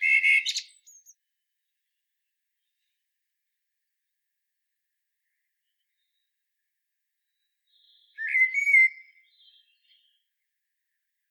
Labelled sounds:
Common Blackbird (Turdus merula)
- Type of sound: song